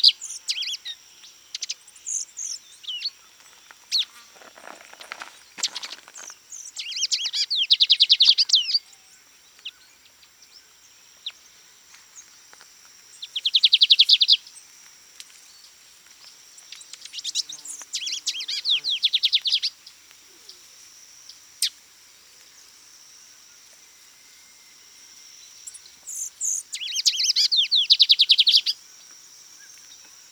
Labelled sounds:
Lined Seedeater (Sporophila lineola)